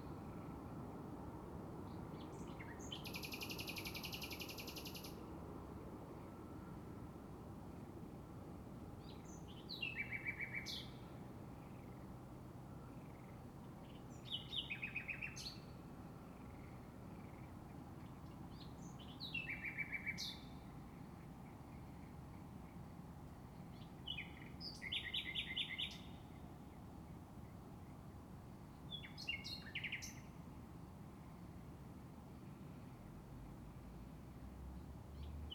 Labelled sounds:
Common Nightingale (Luscinia megarhynchos)
- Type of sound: song